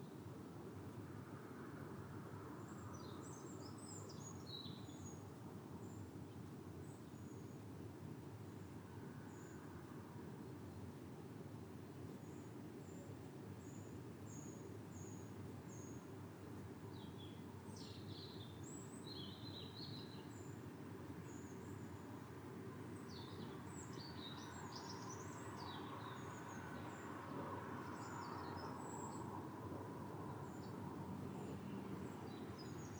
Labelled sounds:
Eurasian Blue Tit (Cyanistes caeruleus)
- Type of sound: call